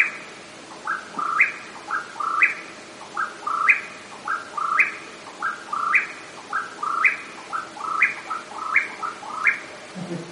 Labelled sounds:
Mexican Whip-poor-will (Antrostomus arizonae)
- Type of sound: song